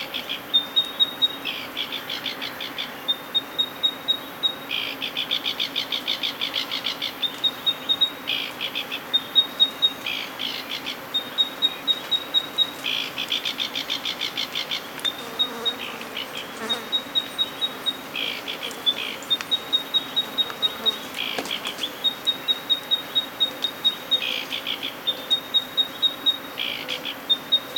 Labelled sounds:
Sharpe's Akalat (Sheppardia sharpei)
- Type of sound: alarm call